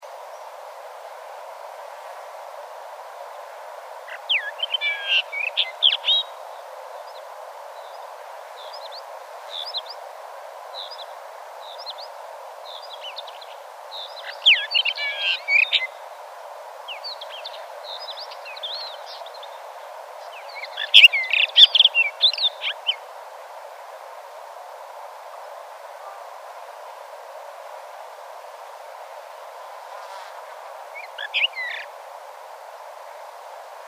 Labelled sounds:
Common Rock Thrush (Monticola saxatilis)
- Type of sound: song
- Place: Fully, Martigny, Valais, Switzerland
- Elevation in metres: 1900
- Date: 2006-05-26 11:00
- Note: High pass filter and little cut when the parabola was touched (less than 1 second) The couple was present